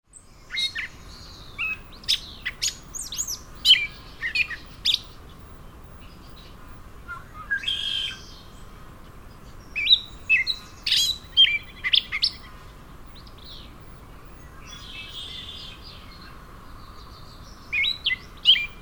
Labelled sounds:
Grey Catbird (Dumetella carolinensis)
- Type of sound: song
- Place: Three Forks Park, King Co., WA, United States
- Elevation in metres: 126
- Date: 2009-06-14 10:05
- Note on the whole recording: A code 5 bird for King County, Washington